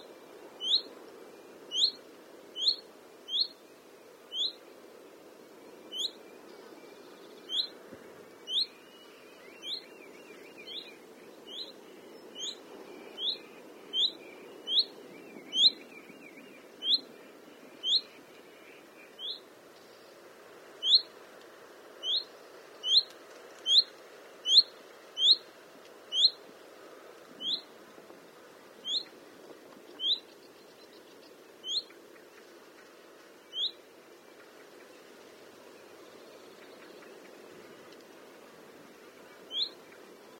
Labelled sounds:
Common Redstart (Phoenicurus phoenicurus)
- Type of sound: call